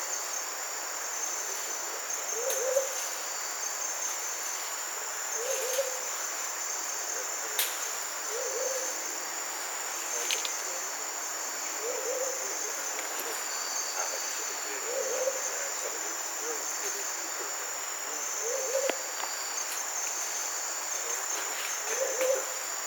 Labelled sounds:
White-faced Cuckoo-Dove (Turacoena manadensis)
- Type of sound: call